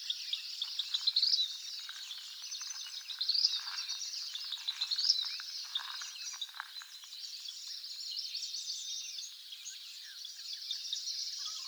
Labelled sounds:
Vermilion Flycatcher (Pyrocephalus obscurus)
- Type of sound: dawn song